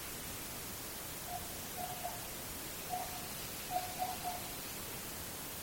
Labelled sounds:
Sunda Owlet (Taenioptynx sylvaticus)
- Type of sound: song
- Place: Mount Kerinci, West Sumatra, Sumatra, Indonesia
- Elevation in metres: 2100
- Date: 2015-02-27 15:30